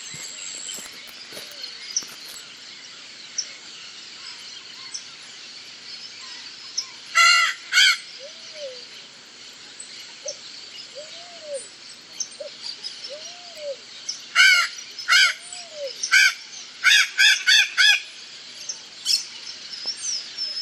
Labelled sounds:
Red-shouldered Macaw (Diopsittaca nobilis)
- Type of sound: song